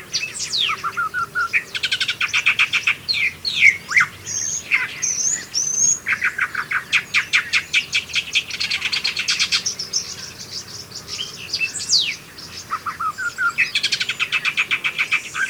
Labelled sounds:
Long-tailed Mockingbird (Mimus longicaudatus)
- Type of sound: song